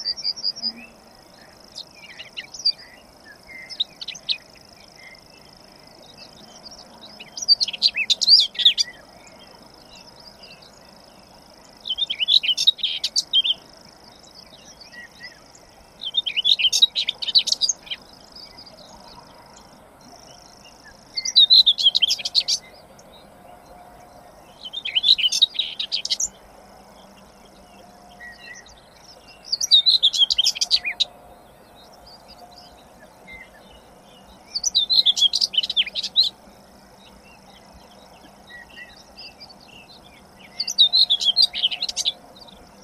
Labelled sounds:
Common Whitethroat (Curruca communis)
- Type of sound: song